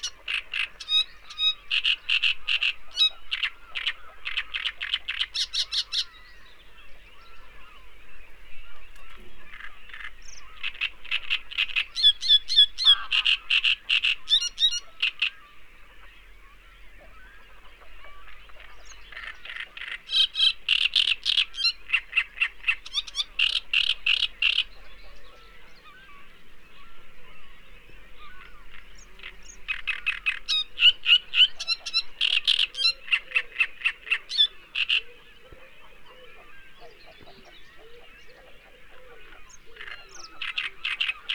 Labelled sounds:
Great Reed Warbler (Acrocephalus arundinaceus)
- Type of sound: song